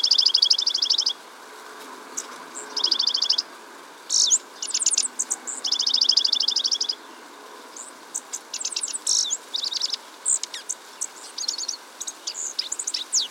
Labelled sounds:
Dark-eyed Junco (Junco hyemalis)
- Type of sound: song